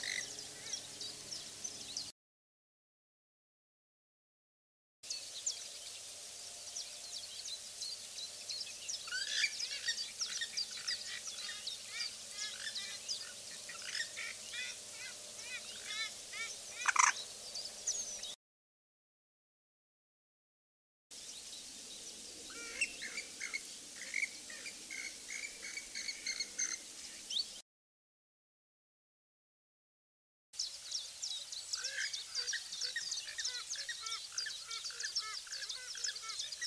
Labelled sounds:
Western Swamphen (Porphyrio porphyrio)
- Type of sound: call